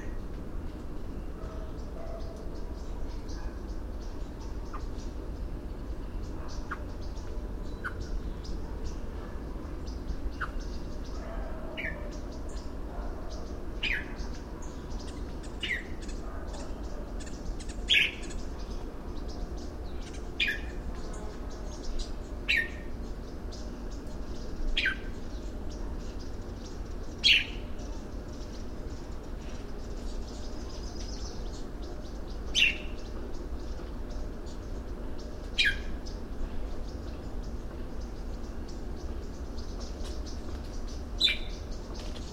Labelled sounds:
Blue Mockingbird (Melanotis caerulescens)
- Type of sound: song